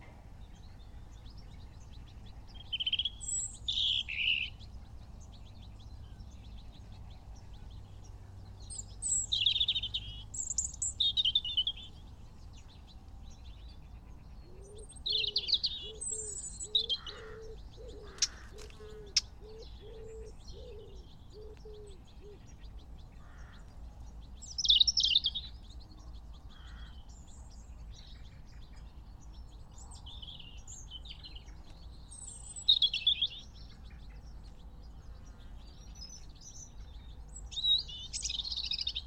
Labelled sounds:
European Robin (Erithacus rubecula)
- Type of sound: song